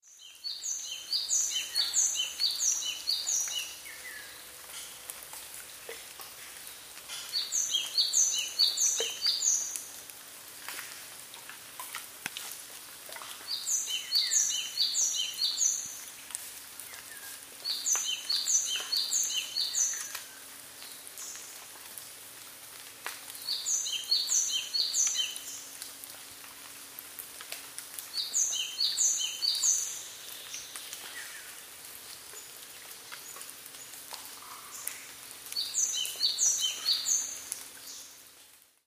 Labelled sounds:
Cinereous Tit (Parus cinereus)
- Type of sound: song
- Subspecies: ambiguus
- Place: Kuala Selangor Nature Park (near Kuala Selangor), Selangor, Malaysia
- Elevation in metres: 10
- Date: 2018-12-26 11:30